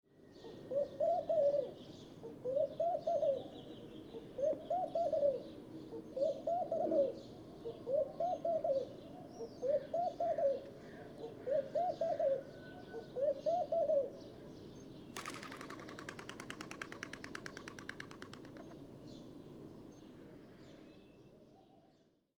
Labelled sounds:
Laughing Dove (Spilopelia senegalensis)
- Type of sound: song
- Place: Shiraz, Fars Province, Iran
- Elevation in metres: 1500
- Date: 2017-04-07 07:44